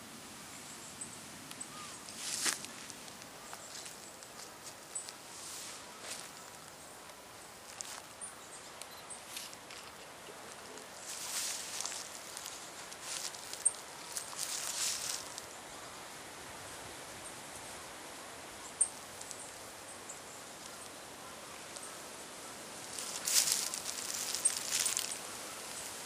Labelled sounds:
Grey Bunting (Emberiza variabilis)
- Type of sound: call
- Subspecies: variabilis
- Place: Meiji Jingū, Shibuya-ku, Tōkyō, Japan
- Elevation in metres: 30
- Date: 2013-02-24 15:00